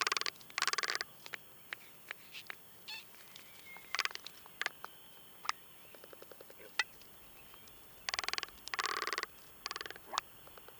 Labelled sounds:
Black-footed Albatross (Phoebastria nigripes)
- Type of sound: call